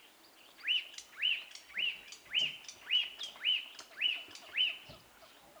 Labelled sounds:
Black-backed Puffback (Dryoscopus cubla)
- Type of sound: song
- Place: Mpala Safari Lodge, South Africa
- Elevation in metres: 360
- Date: 2018-11-12 07:25